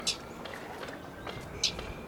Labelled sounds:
Common Yellowthroat (Geothlypis trichas)
- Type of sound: call
- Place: Mexico City, Federal District, Mexico
- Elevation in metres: 2200
- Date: 2014-02-10 10:30
- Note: Calling from cattails